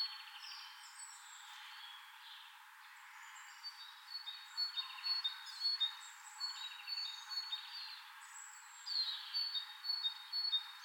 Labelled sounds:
Great Tit (Parus major)
- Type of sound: call